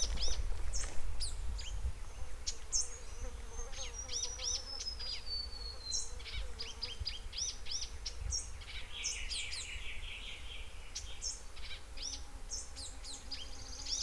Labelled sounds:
Black-goggled Tanager (Trichothraupis melanops)
- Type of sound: song